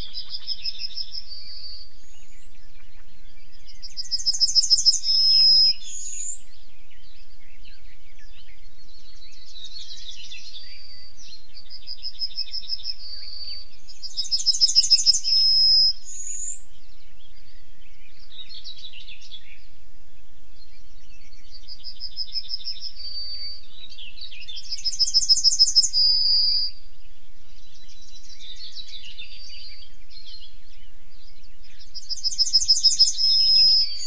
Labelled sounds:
Yellowhammer (Emberiza citrinella)
- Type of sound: song